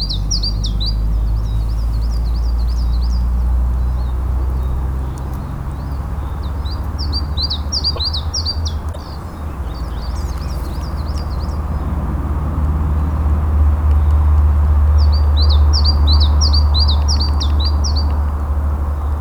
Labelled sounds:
Common Chiffchaff (Phylloscopus collybita)
- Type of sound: song